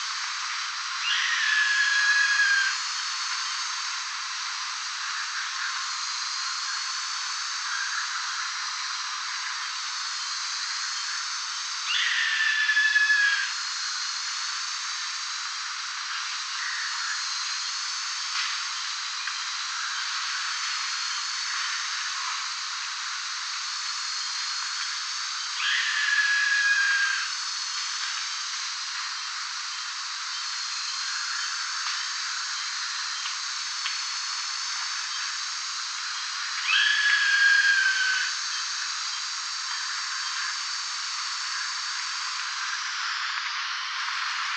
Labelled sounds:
Black Sparrowhawk (Accipiter melanoleucus)
- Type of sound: call
- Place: Massingini NaturalForestReserve_Magharibi, Mjini Magharibi Region_Zanzibar, Tanzania
- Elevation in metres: 110
- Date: 2021-01-26 10:19